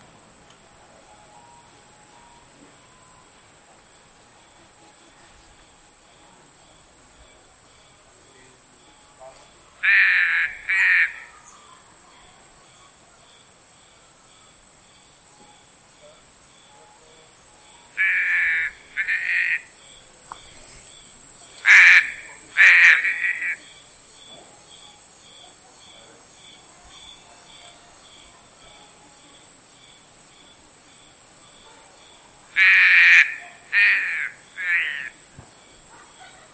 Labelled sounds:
Slender-billed Crow (Corvus enca)
- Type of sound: call